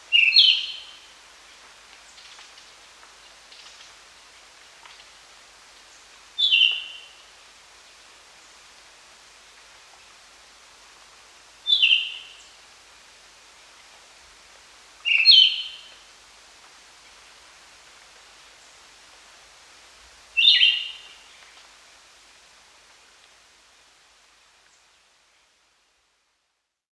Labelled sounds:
Andean Solitaire (Myadestes ralloides)
- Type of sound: song